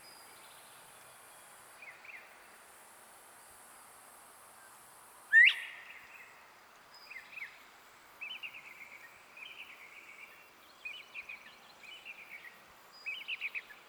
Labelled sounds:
Northern Bobwhite (Colinus virginianus)
- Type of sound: call